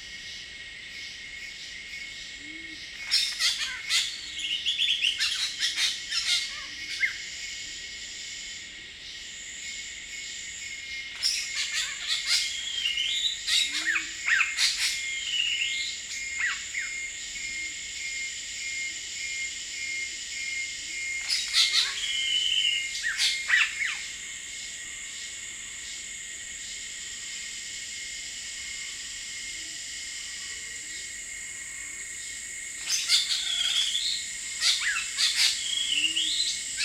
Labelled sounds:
Tooth-billed Bowerbird (Scenopoeetes dentirostris)